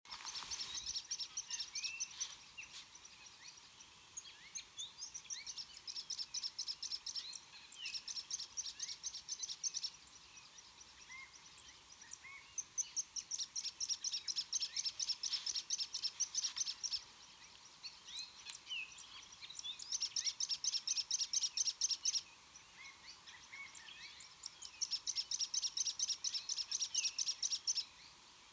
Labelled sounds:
Plain-mantled Tit-Spinetail (Leptasthenura aegithaloides)
- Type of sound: call, dawn song
- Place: San José de Maipo, Cordillera, Región Metropolitana, Chile
- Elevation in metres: 1200
- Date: 2019-10-11 06:00
- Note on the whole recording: durante varias mañanas seguidas emitía esa vocalización al amanecer